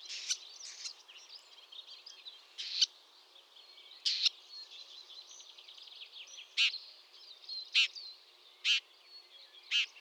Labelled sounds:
Red-backed Shrike (Lanius collurio)